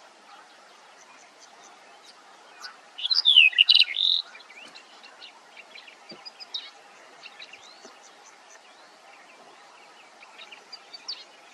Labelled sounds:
Black-headed Bunting (Emberiza melanocephala)
- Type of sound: song